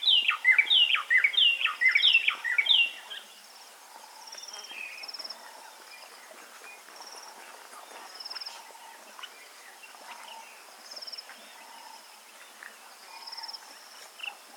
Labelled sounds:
White-browed Robin-Chat (Cossypha heuglini)
- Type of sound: song